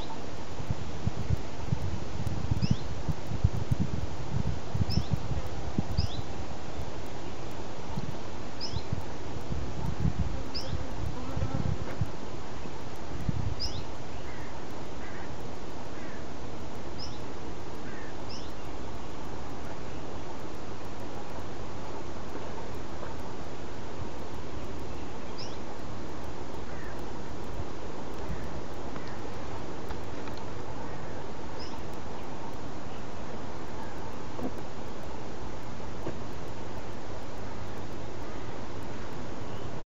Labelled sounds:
Common Chiffchaff (Phylloscopus collybita)
- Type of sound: call